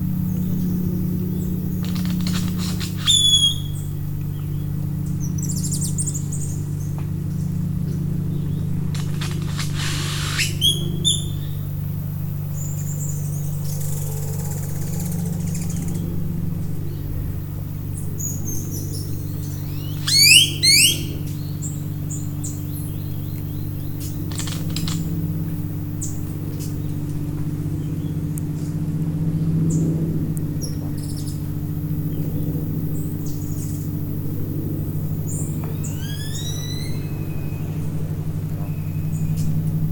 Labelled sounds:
Great-tailed Grackle (Quiscalus mexicanus)